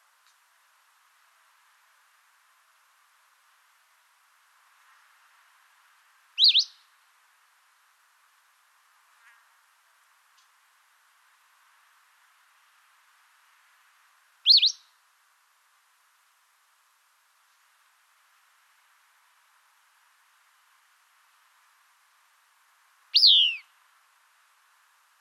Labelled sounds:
Caribbean Elaenia (Elaenia martinica)
- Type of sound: call